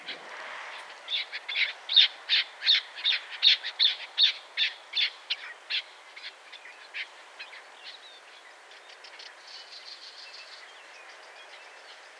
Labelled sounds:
Red-legged Partridge (Alectoris rufa)
- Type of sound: alarm call
- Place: Ersa, Haute-Corse, Corsica, France
- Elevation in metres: 0
- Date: 2019-04-15 07:00